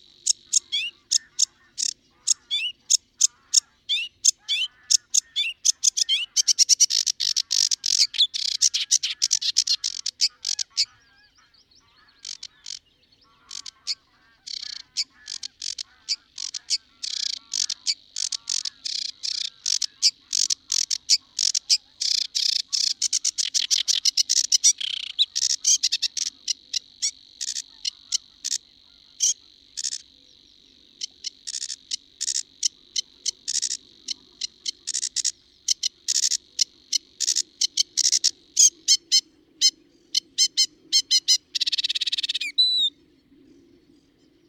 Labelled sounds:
Sedge Warbler (Acrocephalus schoenobaenus)
- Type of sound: song